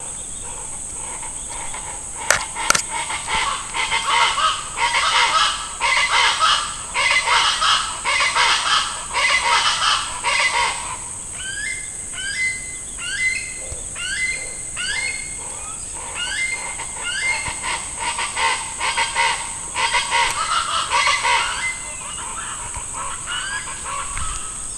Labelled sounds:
Chestnut-winged Chachalaca (Ortalis garrula)
- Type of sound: song
- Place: Necoclí, Antioquia, Colombia
- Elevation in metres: 5
- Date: 2019-11-03 08:30